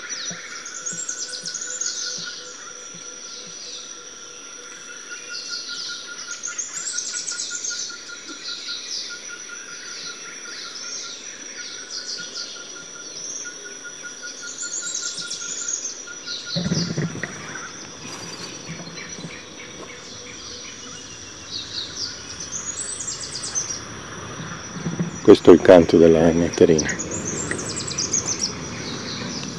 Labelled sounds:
Tiny Sunbird (Cinnyris minullus)
- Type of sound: song
- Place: Ivindo, Ogooue-Ivindo, Gabon
- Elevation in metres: 550
- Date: 2013-12-07 10:30